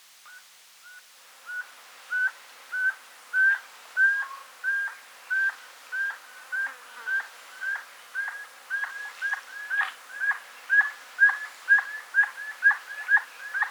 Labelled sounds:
Two-banded Puffbird (Hypnelus bicinctus)
- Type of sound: song
- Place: Finca La Bretaña, Vereda Guaracuara, San Luis de Palenque, Casanare, Colombia
- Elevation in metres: 190
- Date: 2012-07-07 09:00
- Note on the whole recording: Dos individuos, 1 0 m mic, mata monte.Reference:OHMJPLCA2615